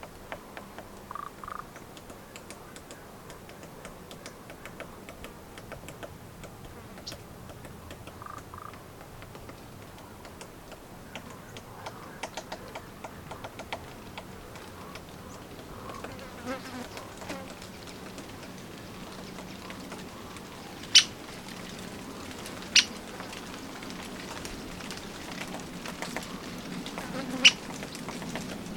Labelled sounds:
Ladder-backed Woodpecker (Dryobates scalaris)